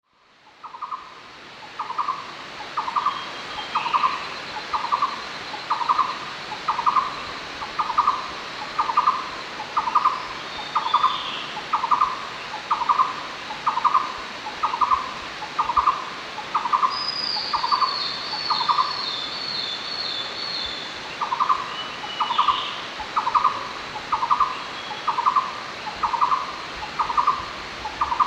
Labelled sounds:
Black-browed Barbet (Psilopogon oorti)
- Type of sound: song
- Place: Ta Nung Valley, Vietnam
- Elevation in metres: 1400